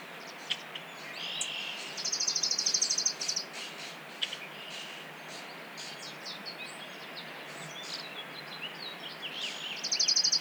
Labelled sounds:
Orange-crowned Warbler (Leiothlypis celata)